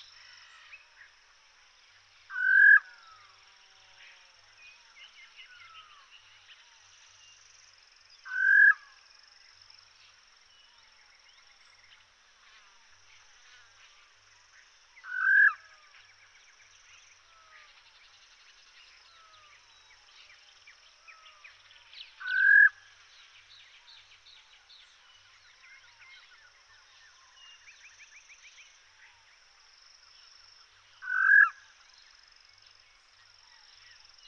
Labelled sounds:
Lesser Ground Cuckoo (Morococcyx erythropygus)
- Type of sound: song